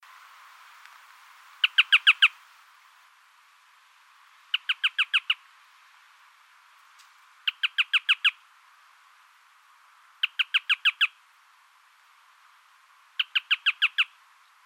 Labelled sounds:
Ochre-flanked Tapaculo (Eugralla paradoxa)
- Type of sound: song
- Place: Chonchi, Chiloe, X Región, Chile
- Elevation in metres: 10
- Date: 2015-04-22 10:00